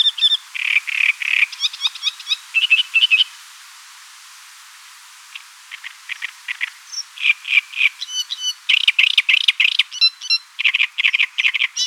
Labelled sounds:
Great Reed Warbler (Acrocephalus arundinaceus)
- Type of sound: song
- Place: Landkreis Uckermark (near Zichow), Brandenburg, Germany
- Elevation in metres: 10
- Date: 2019-06-08 11:18